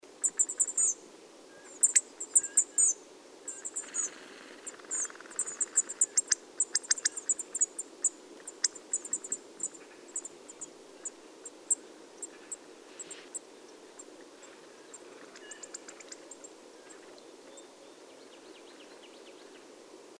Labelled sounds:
Hawfinch (Coccothraustes coccothraustes)
- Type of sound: call
- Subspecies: coccothraustes
- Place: Chuluut Gol, Mongolia
- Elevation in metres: 2240
- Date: 2013-05-24 06:01